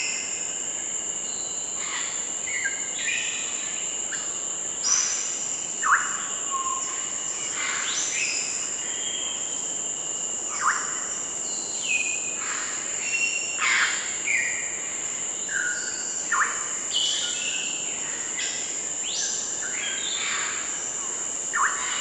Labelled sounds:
Grey Parrot (Psittacus erithacus)
- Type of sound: call